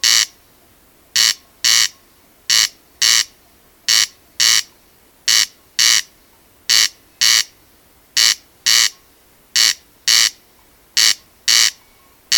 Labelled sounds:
Corn Crake (Crex crex)
- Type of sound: song